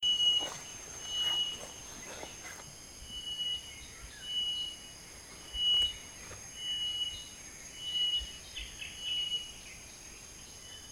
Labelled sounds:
Black-faced Rufous Warbler (Bathmocercus rufus)
- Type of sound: call, song
- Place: Bwindi Impenetrable National Park, Kabale, Western Region, Uganda
- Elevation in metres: 2300
- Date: 2020-03-04 13:00